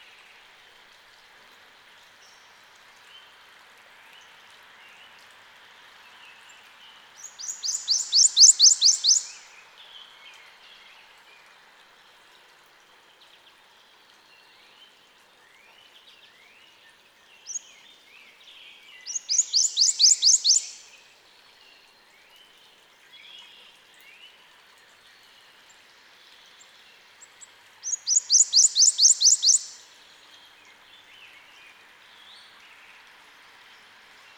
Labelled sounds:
Prothonotary Warbler (Protonotaria citrea)